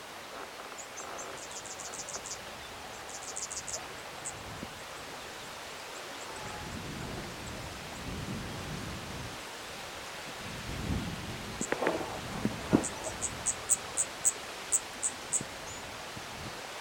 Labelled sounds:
Red-collared Widowbird (Euplectes ardens)
- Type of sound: song
- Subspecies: ardens
- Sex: male
- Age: adult
- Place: Ussoke (near Cangôma), Londuimbale, Huambo, Angola
- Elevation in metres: 1700
- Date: 2018-05-16 13:30
- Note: A melanistic male (no red collar) singing and building a nest near a small stream